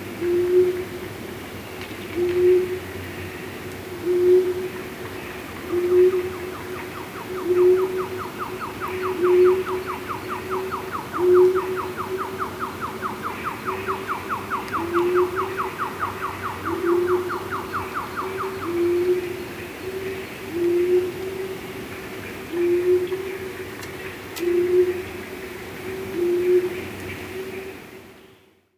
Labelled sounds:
Brush Bronzewing (Phaps elegans)
- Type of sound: song